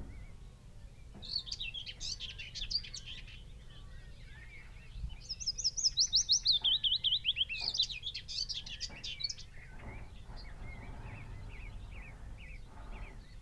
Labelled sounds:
Willow Warbler (Phylloscopus trochilus)
- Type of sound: song